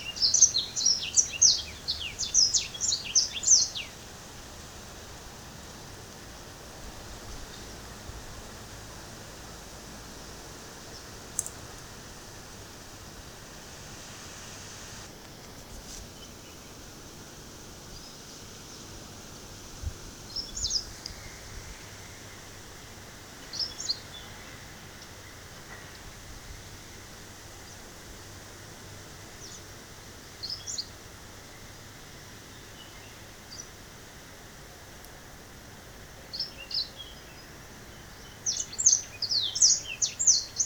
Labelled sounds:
White-rumped Seedeater (Crithagra leucopygia)